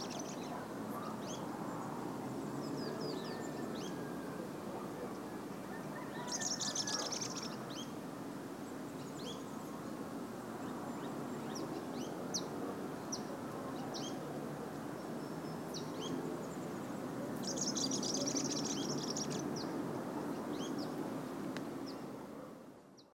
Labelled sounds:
Black Flowerpiercer (Diglossa humeralis)
- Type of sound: song